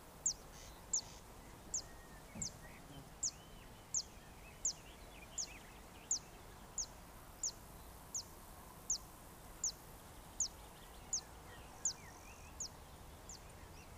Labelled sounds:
Zitting Cisticola (Cisticola juncidis)
- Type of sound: song
- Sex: male
- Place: Rosswiesen, Aigen im Ennstal, Steiermark, Austria
- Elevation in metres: 634
- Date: 2018-06-17 19:00